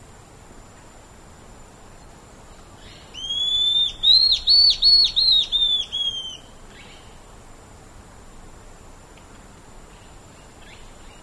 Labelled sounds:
Hairy-crested Antbird (Rhegmatorhina melanosticta)
- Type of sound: song